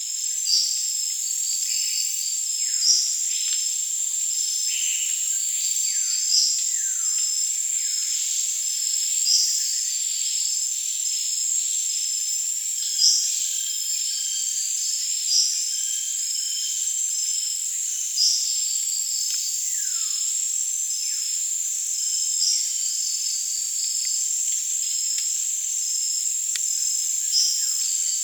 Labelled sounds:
Siberian Blue Robin (Larvivora cyane)